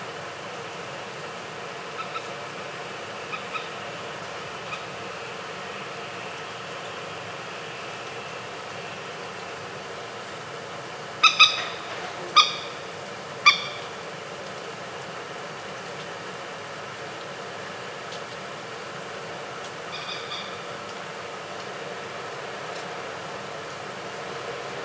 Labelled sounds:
Common Moorhen (Gallinula chloropus)
- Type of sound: nocturnal flight call
- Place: Montpellier, Hérault, Occitanie, France
- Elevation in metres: 40
- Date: 2023-09-27 03:10